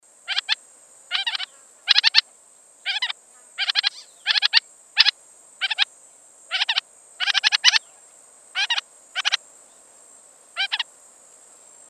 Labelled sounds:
African Red-eyed Bulbul (Pycnonotus nigricans)
- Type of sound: alarm call
- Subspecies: nigricans
- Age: adult
- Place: JB Marks Local Municipality (near Potchefstroom), Southern DC, North West, South Africa
- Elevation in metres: 1400
- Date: 1968-11-03 06:30